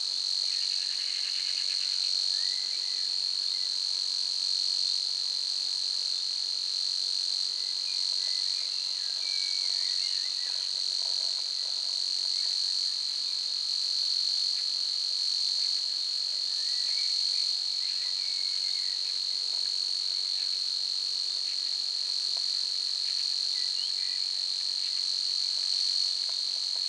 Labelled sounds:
Savi's Warbler (Locustella luscinioides)